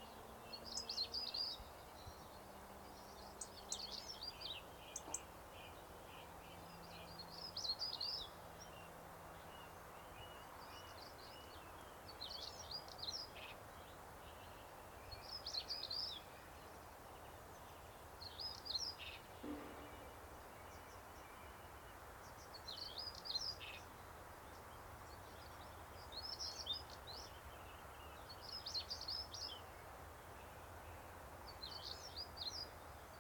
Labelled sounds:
European Stonechat (Saxicola rubicola)
- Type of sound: song